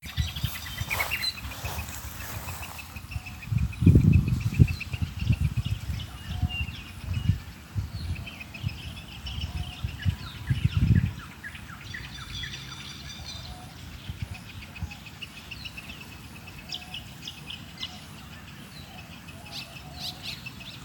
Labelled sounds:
White-gaped Honeyeater (Stomiopera unicolor)
- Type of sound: song
- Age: adult
- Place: Charles Darwin University, Darwin Municipality, Northern Territory, Australia
- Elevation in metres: 10
- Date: 2021-04-17 17:30
- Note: vocalisations made when one bird of a pair joined its mate